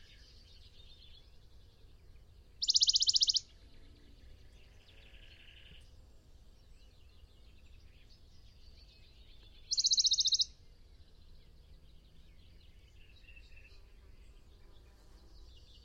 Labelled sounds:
Western Bonelli's Warbler (Phylloscopus bonelli)
- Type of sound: song